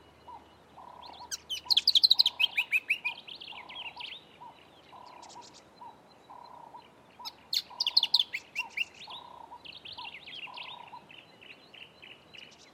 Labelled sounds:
Chestnut-vented Warbler (Curruca subcoerulea)
- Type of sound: alarm call, song
- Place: Grahamstown, Western District, Eastern Cape, South Africa
- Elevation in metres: 360
- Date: 2019-04-29 07:00
- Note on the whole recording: Bird heard singing and making one alarm call from Acacia Karoo trees in a valley in the early morning in autumn